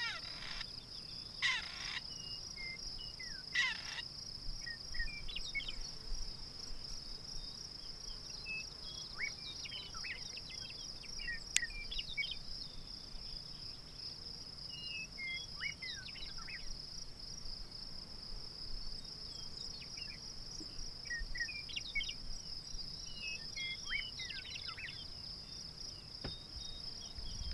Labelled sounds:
Grey Partridge (Perdix perdix)
- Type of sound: call